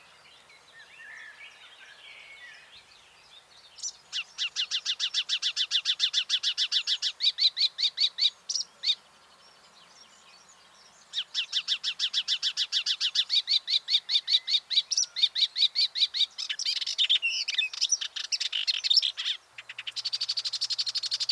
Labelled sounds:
Melodious Warbler (Hippolais polyglotta)
- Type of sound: song
- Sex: male
- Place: Mill, Mill en Sint Hubert, Noord-Brabant, Netherlands
- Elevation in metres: 10
- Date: 2016-06-08 14:20
- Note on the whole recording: The bird was initially singing 10 meters away. Because of the heat I searched for shadow under a young Birch-tree in wich the Melodious Warbler came singing after a few minutes.. Within 3 meters he sang right in my directional microphone.. Nice!